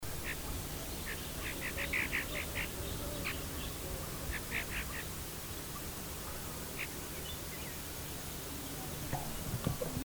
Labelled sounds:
Malabar Starling (Sturnia blythii)
- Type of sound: call
- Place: Sancordem VP (near Surla), South Goa, Goa, India
- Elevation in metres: 130
- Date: 2014-05-09 07:30